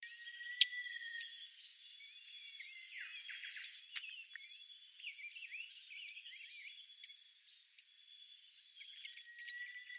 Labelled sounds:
Paradise Tanager (Tangara chilensis)
- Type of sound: call
- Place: Quebrada Mishquiyacu, Moyobamba, San Martin, Peru
- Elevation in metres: 1100
- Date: 2015-07-29 08:00